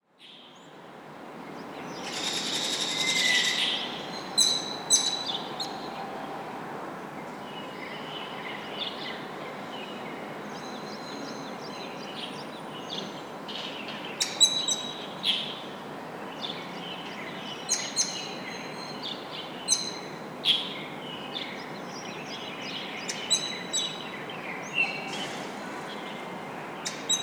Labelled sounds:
Chinese Blackbird (Turdus mandarinus)
- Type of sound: alarm call, call
- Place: Tianlin Community, Shanghai, China
- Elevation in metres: 10
- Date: 2024-01-05 07:46